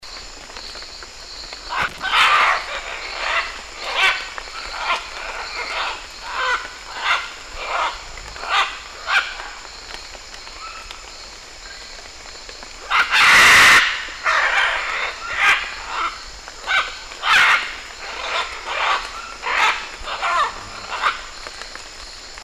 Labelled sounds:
Scarlet Macaw (Ara macao)
- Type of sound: call
- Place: Itaituba, Para, Brazil
- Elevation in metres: 130
- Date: 2012-12-13 09:30